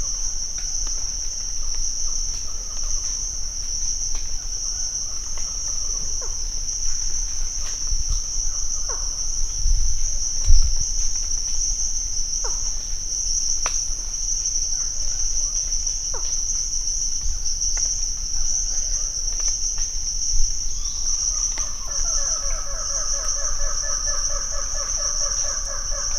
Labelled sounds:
Cryptic Forest Falcon (Micrastur mintoni)